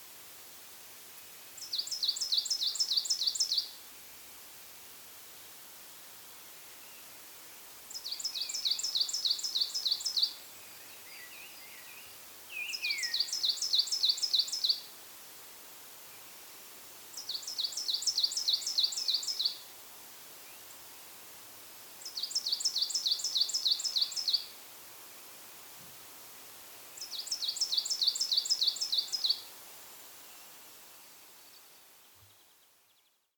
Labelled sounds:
Coal Tit (Periparus ater)
- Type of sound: song